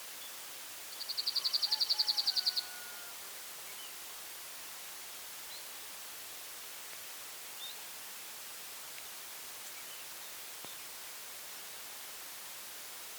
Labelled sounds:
Cirl Bunting (Emberiza cirlus)
- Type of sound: song